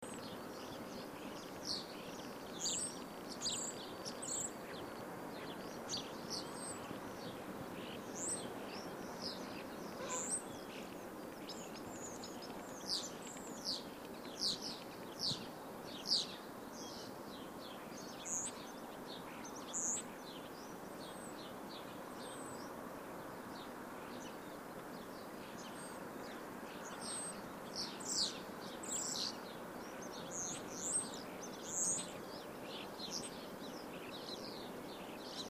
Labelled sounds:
Common Starling (Sturnus vulgaris)
- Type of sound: song
- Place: Seaton Delaval, Northumberland, United Kingdom
- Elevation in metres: 35
- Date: 2010-11-11 10:00